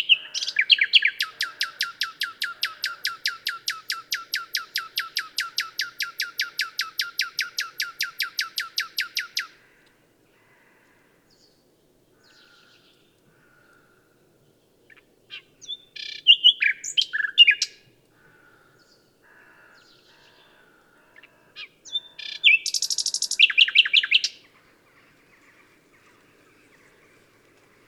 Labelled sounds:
Common Nightingale (Luscinia megarhynchos)
- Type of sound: song